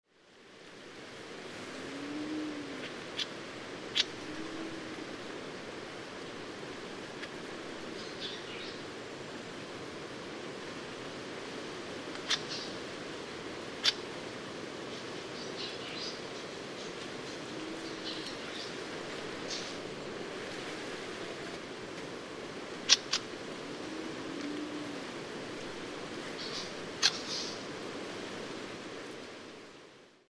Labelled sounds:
Rarotonga Monarch (Pomarea dimidiata)
- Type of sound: call
- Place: Tengatangi, Atiu, Cook Islands, New Zealand
- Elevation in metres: 20
- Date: 2012-07-30 14:31